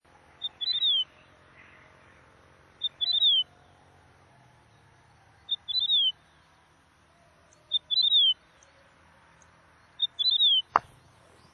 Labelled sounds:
Rufous-naped Lark (Mirafra africana)
- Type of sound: song
- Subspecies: athi
- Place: Kinangop Plateau, Kenya
- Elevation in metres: 2400
- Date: 2023-04-16 09:30